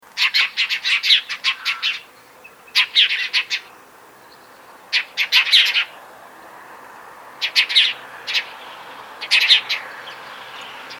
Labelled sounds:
Sombre Rock Chat (Oenanthe dubia)
- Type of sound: call
- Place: Lake Beseka, Oromia, Ethiopia
- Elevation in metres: 950
- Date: 2015-12-12